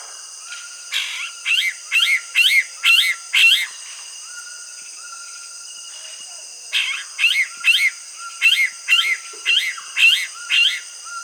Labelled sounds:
Black-capped Donacobius (Donacobius atricapilla)
- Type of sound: call
- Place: Sani Lodge, Sucumbíos, Ecuador
- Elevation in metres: 240
- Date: 2019-05-27 17:00